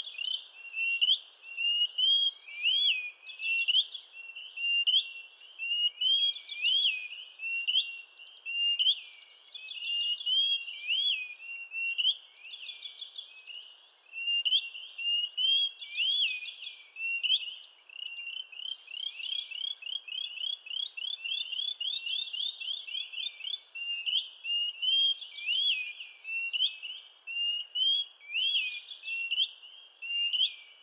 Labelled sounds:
Greater Pewee (Contopus pertinax)
- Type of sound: dawn song